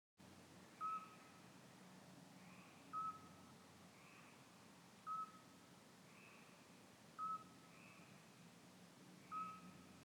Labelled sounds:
Eurasian Scops Owl (Otus scops)
- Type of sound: song
- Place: Tourrettes, Var, Provence-Alpes-Côte d'Azur, France
- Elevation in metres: 267
- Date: 2015-05-13 22:00
- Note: The recording was made using the ChirpOMatic iPhone app. It has not been modified